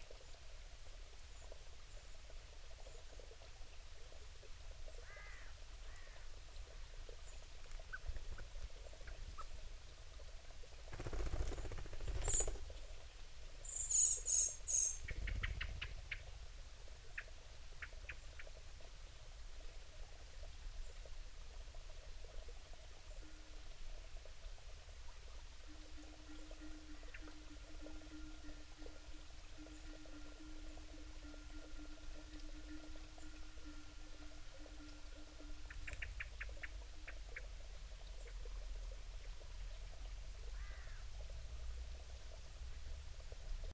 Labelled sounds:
Common Blackbird (Turdus merula)